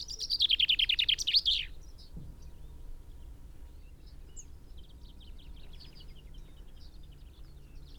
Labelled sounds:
Common Chaffinch (Fringilla coelebs)
- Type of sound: song
- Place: Ryedale District (near West Heslerton), North Yorkshire, England, United Kingdom
- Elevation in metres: 150
- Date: 2018-02-21 07:56